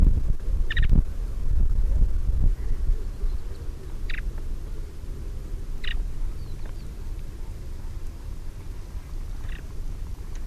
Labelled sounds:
Greater Sand Plover (Charadrius leschenaultii)
- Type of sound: flight call
- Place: Mazandaran, Iran
- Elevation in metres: -30
- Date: 2001-02-26